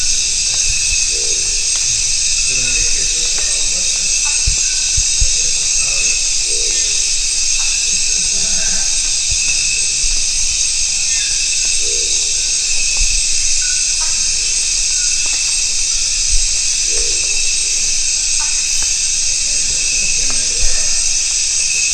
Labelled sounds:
Crested Owl (Lophostrix cristata)
- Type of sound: song
- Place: Amazonas, La Pedrera, Resguardo Indígena de Camaritagua, Colombia
- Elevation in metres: 110
- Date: 2017-05-07 18:30
- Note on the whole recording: Registro sonoro al interior de bosque, caño agua Blanca, Resguardo Indígena Camaritagua, Amazonas, Colombia